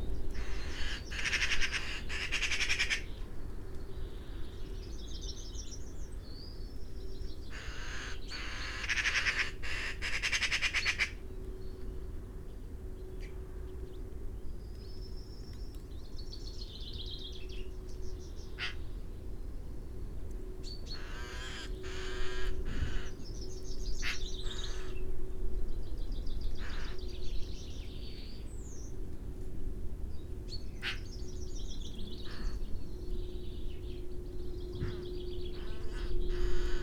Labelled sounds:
Eurasian Magpie (Pica pica)